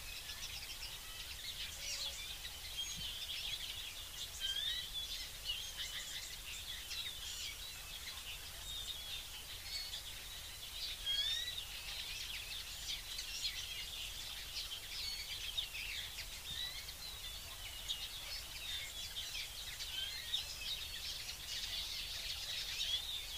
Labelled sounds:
Common Linnet (Linaria cannabina)